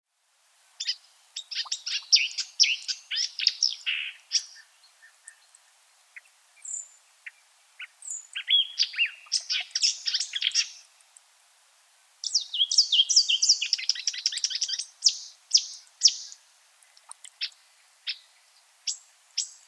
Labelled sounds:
Marsh Warbler (Acrocephalus palustris)
- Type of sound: song
- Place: Lümanda vald, Saaremaa, Estonia
- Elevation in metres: 0
- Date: 2017-06-11 02:33
- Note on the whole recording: At night. Slightly amplifed. Recorded from webcam Beaver (Kobras), Lümanda vald, Saaremaa, Estonia